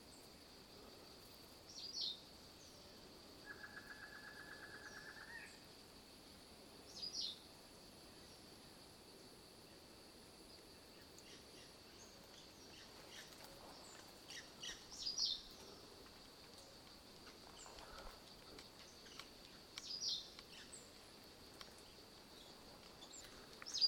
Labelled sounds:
Lesser Greenlet (Pachysylvia decurtata)
- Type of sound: call
- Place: Refugio Bartola, El Castillo, Departamento de Río San Juan, Nicaragua
- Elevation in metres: 70
- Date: 2017-03-10 07:15